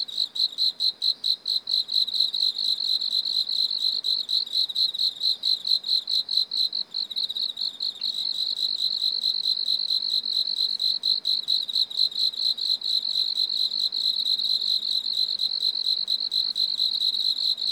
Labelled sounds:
Japanese burrowing cricket (Velarifictorus micado)
- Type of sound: calling song